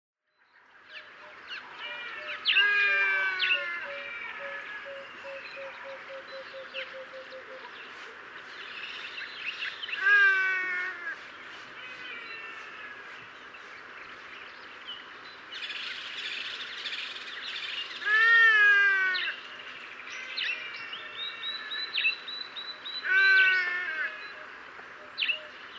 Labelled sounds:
Trumpeter Hornbill (Bycanistes bucinator)
- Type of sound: call
- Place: Letaba area, Kruger National Park, Limpopo, South Africa
- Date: 2013-02-10 08:00